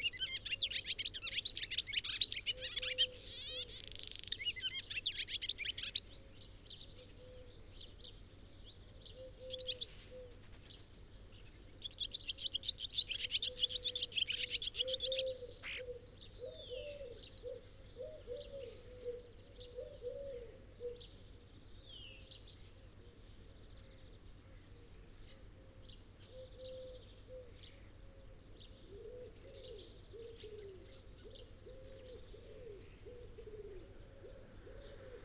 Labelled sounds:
Barn Swallow (Hirundo rustica)
- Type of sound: song